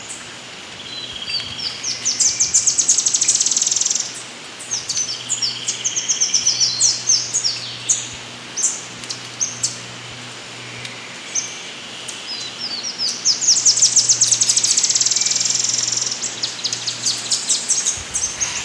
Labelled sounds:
Ash-winged Antwren (Euchrepomis spodioptila)
- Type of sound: song
- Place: El Pauji road, Bolivar, Venezuela
- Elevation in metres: 750
- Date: 2002-07-31 10:30
- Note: ID certainty 100%. (Archiv. tape 156 side B track 49 seq. C)